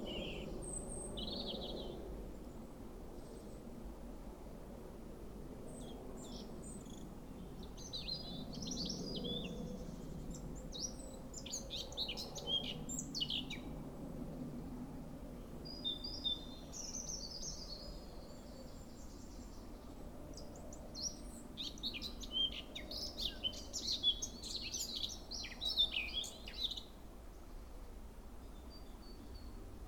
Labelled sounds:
Eurasian Blackcap (Sylvia atricapilla)
- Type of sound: song